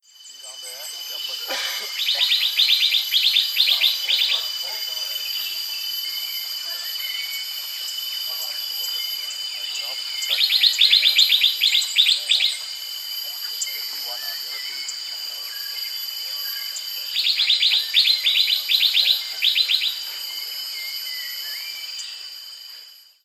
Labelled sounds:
Cream-vented Bulbul (Pycnonotus simplex)
- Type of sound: call
- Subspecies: simplex
- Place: Central Catchment Nature Reserve, Singapore
- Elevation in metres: 60
- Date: 2019-04-19 09:00